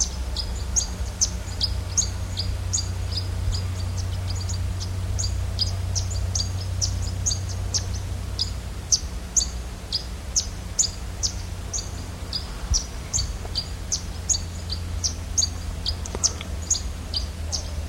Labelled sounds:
White-vented Violetear (Colibri serrirostris)
- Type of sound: song